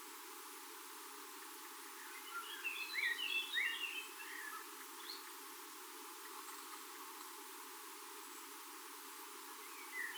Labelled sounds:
Common Blackbird (Turdus merula)
- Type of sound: song